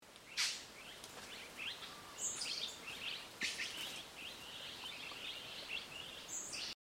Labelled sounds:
Barred Parakeet (Bolborhynchus lineola)
- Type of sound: flight call
- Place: Parque Nacional Sierra de Agalta, sector Talgua-La Florida, Honduras
- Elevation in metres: 900
- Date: 2014-02-12 13:30